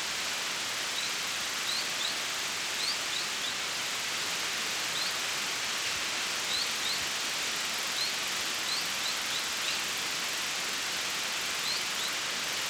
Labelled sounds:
Salvadori's Antwren (Myrmotherula minor)
- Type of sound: call, flight call, subsong
- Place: Rio Cristina, Sertão de Barra do Una, São Sebastião, São Paulo, Brazil
- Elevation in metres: 30
- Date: 2000-04-30 11:00